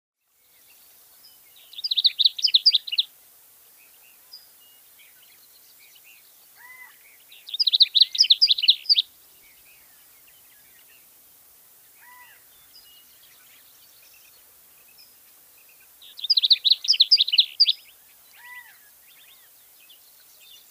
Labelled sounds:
Bell's Sparrow (Artemisiospiza belli)
- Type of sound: song
- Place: Proctor Valley Rd, San Diego County, California, United States
- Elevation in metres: 170
- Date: 2020-05-14 06:54